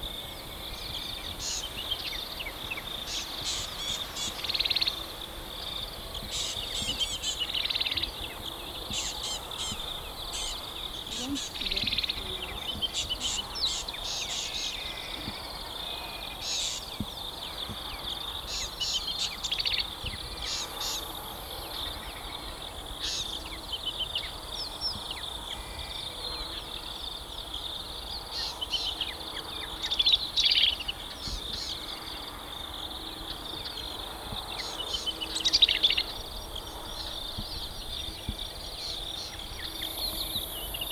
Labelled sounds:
Rattling Cisticola (Cisticola chiniana)
- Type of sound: call